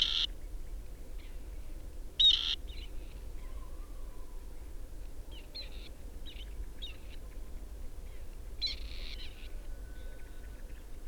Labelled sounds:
Grey Partridge (Perdix perdix)